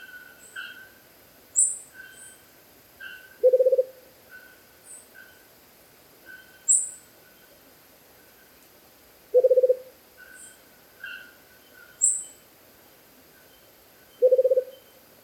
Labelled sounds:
Rufous-capped Motmot (Baryphthengus ruficapillus)
- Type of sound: song